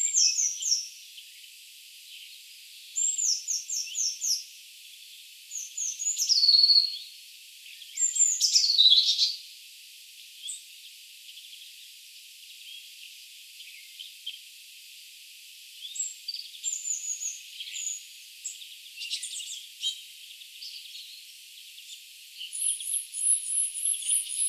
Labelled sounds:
Eurasian Blue Tit (Cyanistes caeruleus)